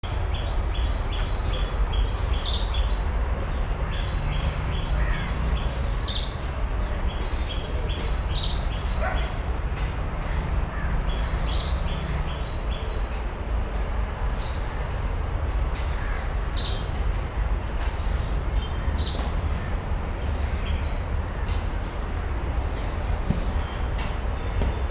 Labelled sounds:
Green Warbler (Phylloscopus nitidus)
- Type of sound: call
- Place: Bardez (near Calangute), North Goa, Goa, India
- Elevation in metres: 10
- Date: 2013-11-28 11:00